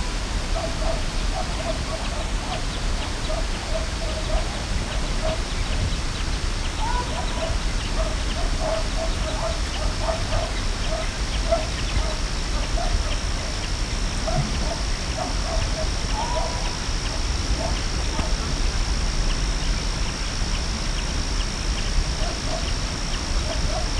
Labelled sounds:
Double-banded Sandgrouse (Pterocles bicinctus)
- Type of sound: call